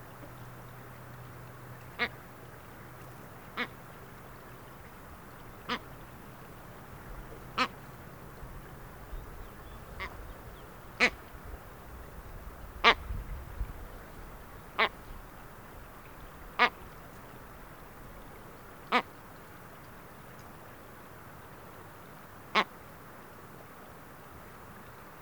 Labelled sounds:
Great Skua (Stercorarius skua)